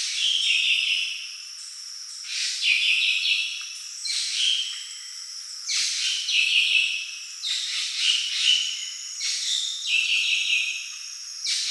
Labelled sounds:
Balicassiao (Dicrurus balicassius)